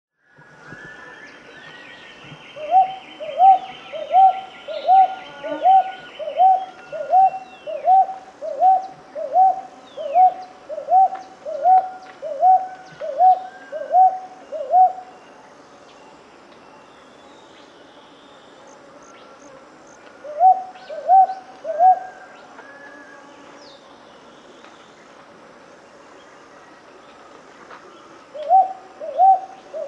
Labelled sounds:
Sultan's Cuckoo-Dove (Macropygia doreya)
- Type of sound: song
- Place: Agogo Range, Southern Highlands Province, Papua New Guinea
- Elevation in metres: 1355
- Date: 2022-09-17 08:15
- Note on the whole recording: In southern PNG this disyllabic call motif, used by Ng et al. 2016 to separate doreya from amboyna, is heard east at least into the Purari basin